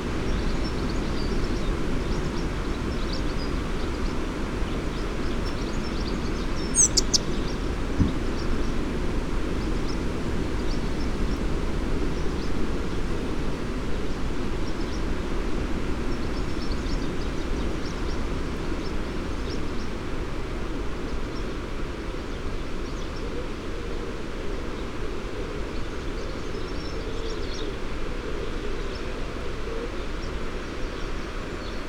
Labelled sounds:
Spotted Flycatcher (Muscicapa striata)
- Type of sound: call